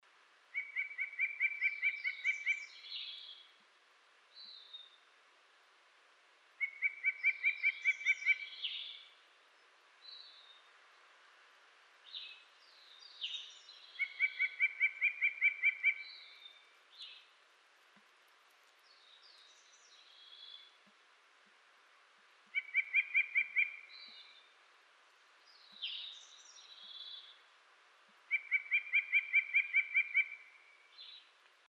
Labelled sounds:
White-breasted Nuthatch (Sitta carolinensis)
- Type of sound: song
- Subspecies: nelsoni
- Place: Cave Creek Canyon, Middle Fork, Chiricahua Mountains, Cochise County, Arizona, United States
- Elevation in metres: 1600
- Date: 2015-05-06 08:16